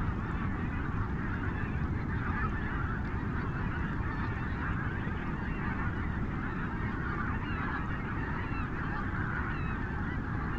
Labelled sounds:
Pink-footed Goose (Anser brachyrhynchus)